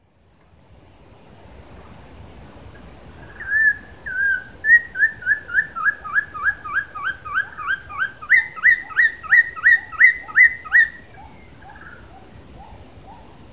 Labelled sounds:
Chestnut-hooded Laughingthrush (Pterorhinus treacheri)
- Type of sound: song
- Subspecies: treacheri
- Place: Gunung Trus Madi, Sabah, Malaysia
- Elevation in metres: 1900
- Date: 2016-07-11 10:15
- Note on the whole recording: Mobile phone recording